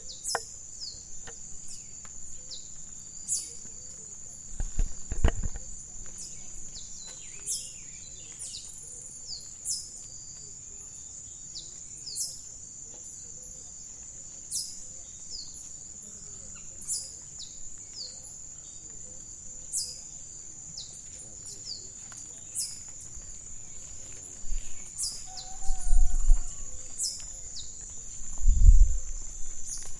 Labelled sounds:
White-whiskered Hermit (Phaethornis yaruqui)
- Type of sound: Estreptognatismo
- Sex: male
- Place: Bajo Calima, Valle del Cuaca, Colombia
- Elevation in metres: 70
- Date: 2013-11-13 07:30